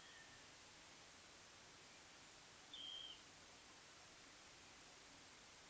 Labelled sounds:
Dunlin (Calidris alpina)
- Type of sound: nocturnal flight call
- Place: Great Britain (near Ulverston), Cumbria, England, United Kingdom
- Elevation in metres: 20
- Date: 2020-04-12 05:02